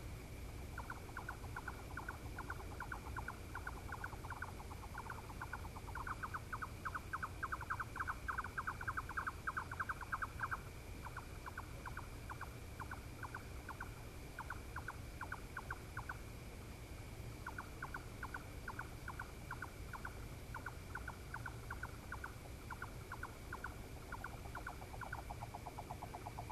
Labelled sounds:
Red-necked Nightjar (Caprimulgus ruficollis)